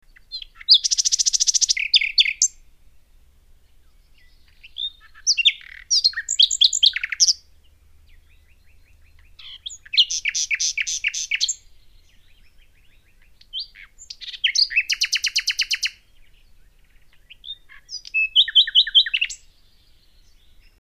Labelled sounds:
Common Nightingale (Luscinia megarhynchos)
- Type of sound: song
- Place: F34 - CAZEVIEILLE, Courtas, France
- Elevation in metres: 350
- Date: 2010-06-05